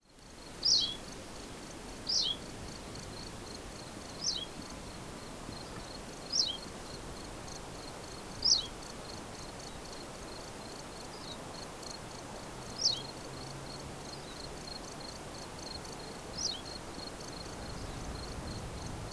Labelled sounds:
Berthelot's Pipit (Anthus berthelotii)
- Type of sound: song
- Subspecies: berthelotii
- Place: Madeira, Madeira, Portugal
- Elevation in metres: 1400
- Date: 2016-04-28 15:50